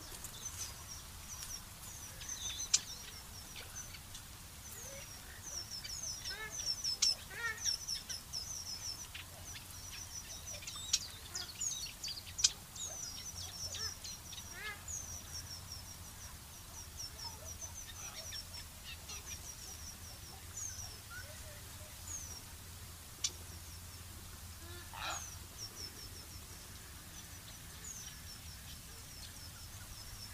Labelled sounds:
African Reed Warbler (Acrocephalus baeticatus)